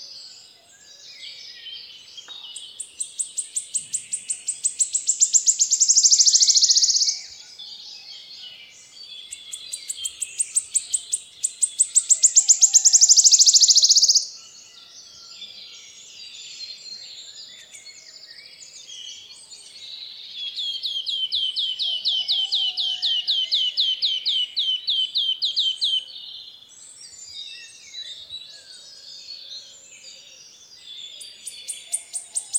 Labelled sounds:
Wood Warbler (Phylloscopus sibilatrix)
- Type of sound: song